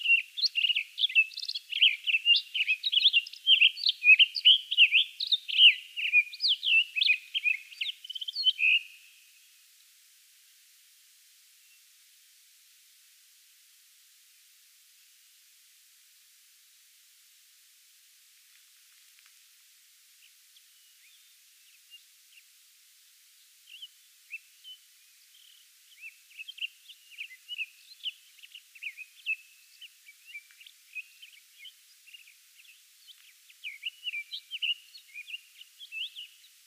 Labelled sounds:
Townsend's Solitaire (Myadestes townsendi)
- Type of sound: flight song